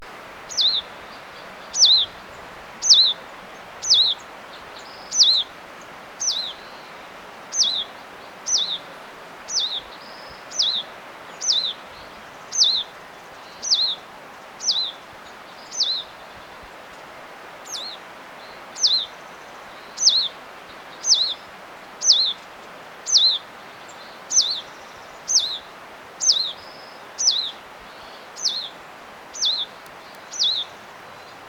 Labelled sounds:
Hutton's Vireo (Vireo huttoni)
- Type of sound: song
- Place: Prescott National Forest (near Mayer), Yavapai County, Arizona, United States
- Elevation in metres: 1800
- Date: 2015-03-07 10:30
- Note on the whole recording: Natural Vocalization